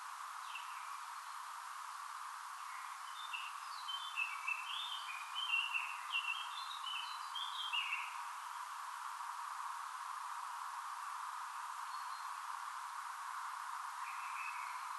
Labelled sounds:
Eurasian Blackcap (Sylvia atricapilla)
- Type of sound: song